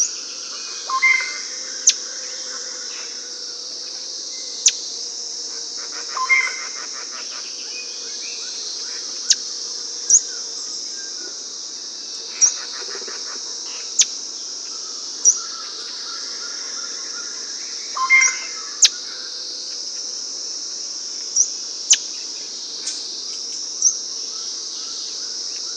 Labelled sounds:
Scaly-breasted Cupwing (Pnoepyga albiventer)
- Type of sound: call